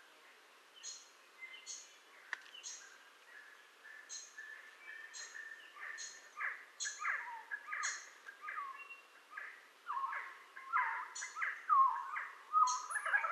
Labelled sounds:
Resplendent Quetzal (Pharomachrus mocinno)
- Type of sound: call